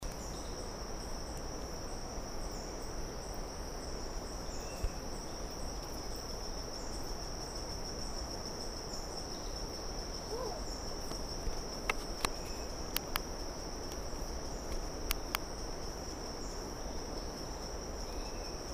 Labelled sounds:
Black-and-white Owl (Strix nigrolineata)
- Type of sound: call
- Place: Arauca, Tame, Vda. Sabanas de la Vieja, Predio El Oso, Colombia
- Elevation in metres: 786
- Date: 2013-03-20 05:30